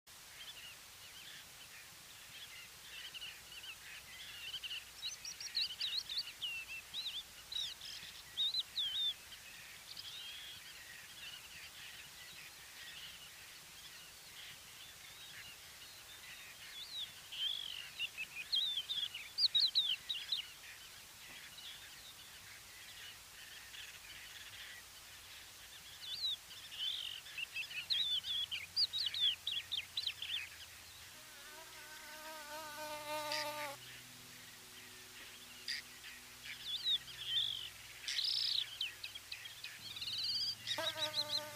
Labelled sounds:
Crested Lark (Galerida cristata)
- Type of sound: call, flight call, song
- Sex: male
- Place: brazo del este, sevilla, andalucía, Spain
- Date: 2016-07-05
- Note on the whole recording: Grabada en un valdío con algunos almajos cerca de una zona de marisma arrocera